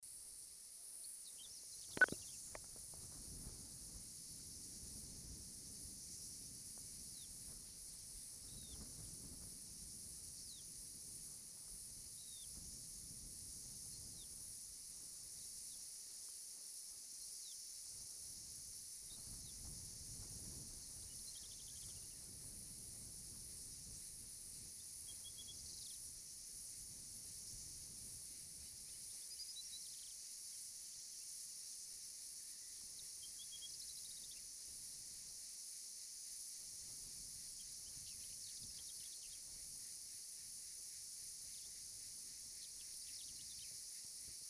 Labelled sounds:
Greater Short-toed Lark (Calandrella brachydactyla)
- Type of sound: song
- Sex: male
- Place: Fitou, Aude, Languedoc-Roussillon, France
- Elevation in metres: 150
- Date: 2022-06-20 11:00